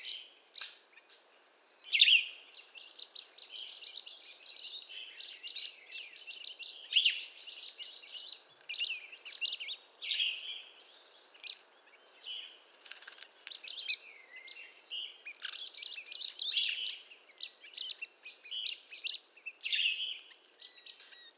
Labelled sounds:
Northern Tufted Flycatcher (Mitrephanes phaeocercus)
- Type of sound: call